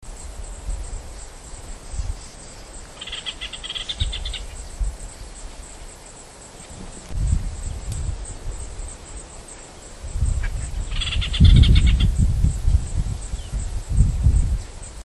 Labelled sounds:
Northern Brownbul (Phyllastrephus strepitans)
- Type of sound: song
- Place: Msambweni, Kenya
- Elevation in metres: 10
- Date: 2011-02-03 07:30